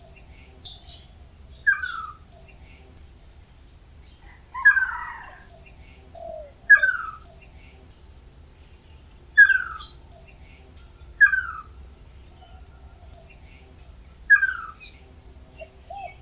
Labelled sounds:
Ruddy Kingfisher (Halcyon coromanda)
- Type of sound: song
- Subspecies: coromanda
- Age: adult
- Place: Sekinchan, Selangor, Malaysia
- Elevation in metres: 10
- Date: 2022-10-09 12:00